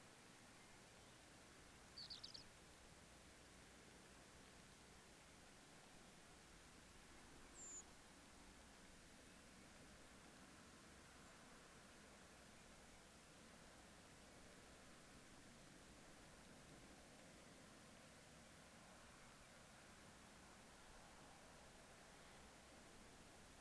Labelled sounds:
Eurasian Skylark (Alauda arvensis)